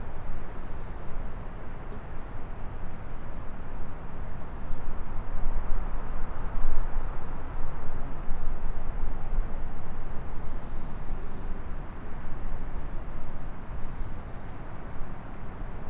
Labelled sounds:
Stenobothrus nigromaculatus
- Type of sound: calling song
- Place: Arrondissement de Briançon (near Abriès-Ristolas), Hautes-Alpes, Provence-Alpes-Côte d'Azur, France
- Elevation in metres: 2400
- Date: 2023-07-31 14:00